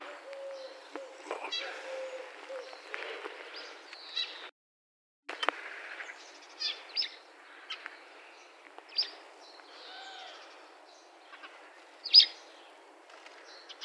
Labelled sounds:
Eurasian Tree Sparrow (Passer montanus)
- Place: Bobingen / Schwettinger -in Bayern, Germany
- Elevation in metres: 516
- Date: 2021-03-08